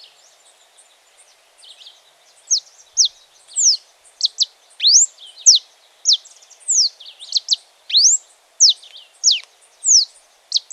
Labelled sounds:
Ringed Warbling Finch (Microspingus torquatus)